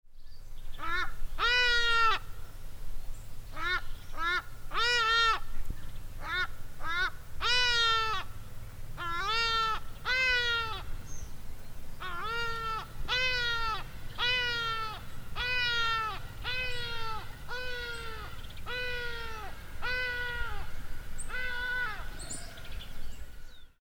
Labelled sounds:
Hadada Ibis (Bostrychia hagedash)
- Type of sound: call
- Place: Eweni, Champagne Castle, Drakensberg, KwaZulu-Natal, South Africa
- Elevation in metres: 1500
- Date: 2013-11-21 10:00
- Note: Pair of birds commuting overhead. Drone from a generator